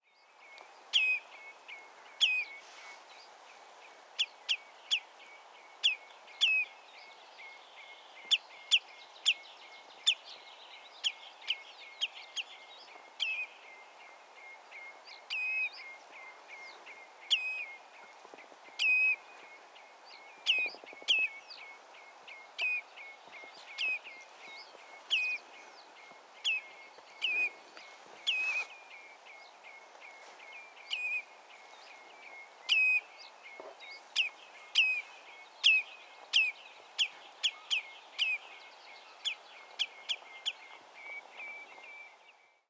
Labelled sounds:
Common Redshank (Tringa totanus)
- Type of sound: flight call
- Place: Esiküla, Hiiu County, Estonia
- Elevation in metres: 0
- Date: 2022-05-15 09:00
- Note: Tjyy, tjyk. HPF